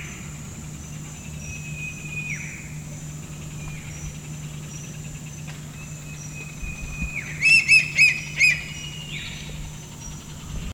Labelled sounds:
Crested Serpent Eagle (Spilornis cheela)
- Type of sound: call